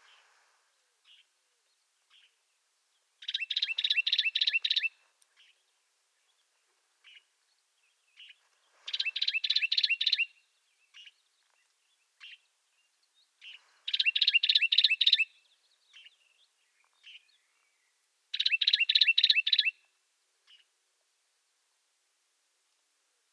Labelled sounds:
Juniper Titmouse (Baeolophus ridgwayi)